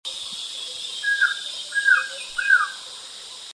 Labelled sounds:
Black-throated Trogon (Trogon rufus)
- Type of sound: song
- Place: Pipeline Road, Colon, Panama
- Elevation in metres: 100
- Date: 2001-05-21